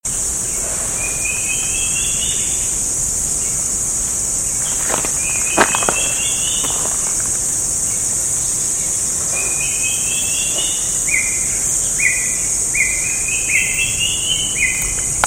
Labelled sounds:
Square-tailed Drongo-Cuckoo (Surniculus lugubris)
- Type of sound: call
- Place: Alas Purwo National Park, Indonesia
- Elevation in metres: 5
- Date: 2016-09-04 10:00